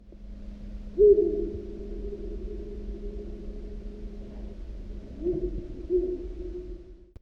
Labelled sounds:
Ural Owl (Strix uralensis)
- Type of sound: song
- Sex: male
- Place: Umeå, Umeå Municipality, Västerbottens län, Sweden
- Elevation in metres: 10
- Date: 2022-03-20 23:30